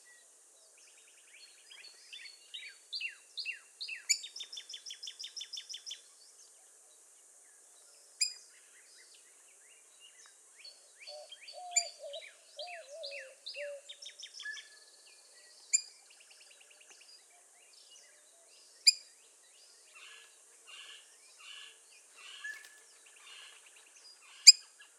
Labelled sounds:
Yellow Grosbeak (Pheucticus chrysopeplus)
- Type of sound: call